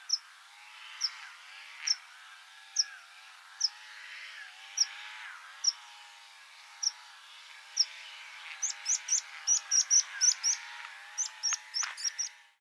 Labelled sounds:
Meadow Pipit (Anthus pratensis)